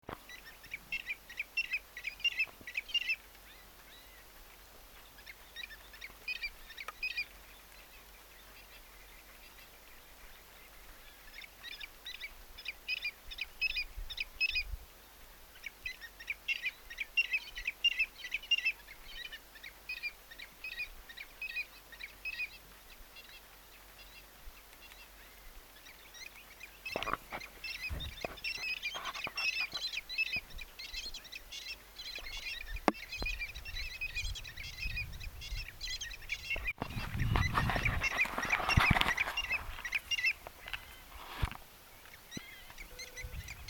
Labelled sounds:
Orange River Francolin (Scleroptila gutturalis)
- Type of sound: call
- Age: adult
- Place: Cronjes Rust, near Elandsberg, Zastron, Free State, South Africa
- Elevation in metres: 1600
- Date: 2023-03-17 06:30
- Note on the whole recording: two birds calling from ant heaps in grassland